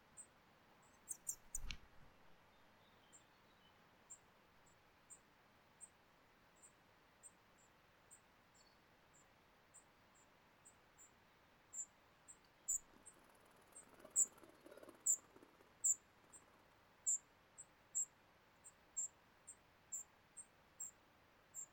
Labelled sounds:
Spotted Flycatcher (Muscicapa striata)